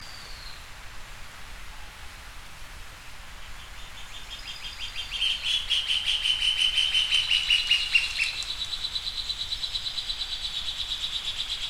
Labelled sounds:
Planalto Woodcreeper (Dendrocolaptes platyrostris)
- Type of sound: song
- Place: Sao Francisco de Paula, Rio Grande do Sul, Brazil
- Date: 2005-08-05 07:00
- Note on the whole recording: ID certainty 100%. (Archiv. tape 380 side B track 6 seq. A)